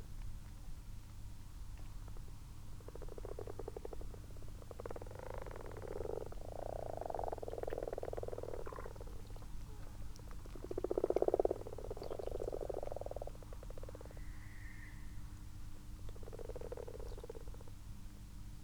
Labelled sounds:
Common Frog (Rana temporaria)
- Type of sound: advertisement call